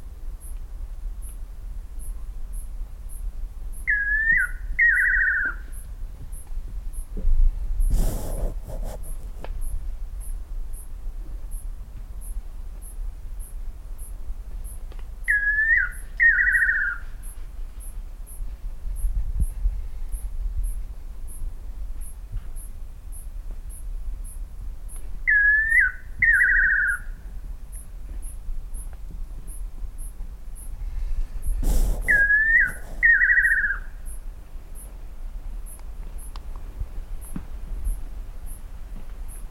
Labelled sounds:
Black-shouldered Nightjar (Caprimulgus nigriscapularis)
- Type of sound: song